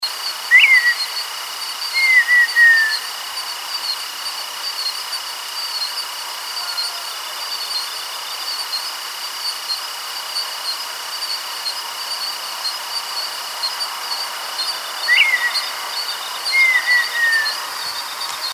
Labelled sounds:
Red-winged Tinamou (Rhynchotus rufescens)
- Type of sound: song
- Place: Serra da Canastra, Minas Gerais, Brazil
- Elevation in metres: 800
- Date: 2004-05-30 17:45